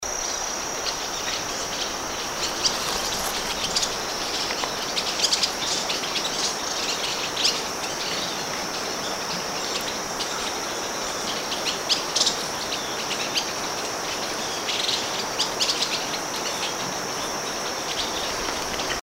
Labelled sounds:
Striated Yuhina (Staphida castaniceps)
- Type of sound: call
- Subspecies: rufigenis
- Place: Gonphu, Manas National Park, Zhemgang, Bhutan
- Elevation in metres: 850
- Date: 2012-11-12 11:00
- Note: A large group moving through forest and bamboo next to the road